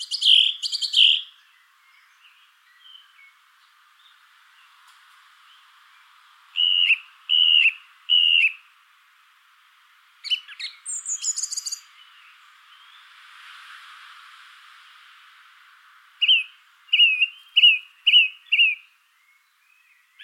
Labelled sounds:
Song Thrush (Turdus philomelos)
- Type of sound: song